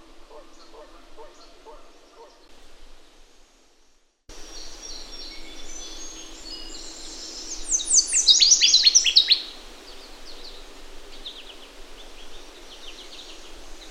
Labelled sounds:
Connecticut Warbler (Oporornis agilis)
- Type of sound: song